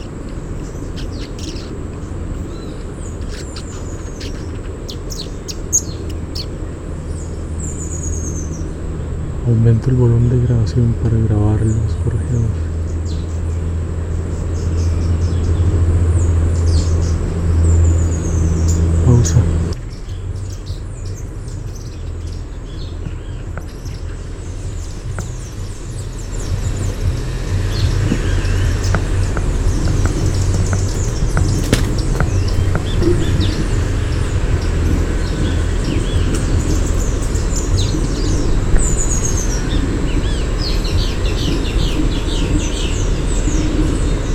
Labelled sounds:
Scaly-breasted Hummingbird (Phaeochroa cuvierii)
- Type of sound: song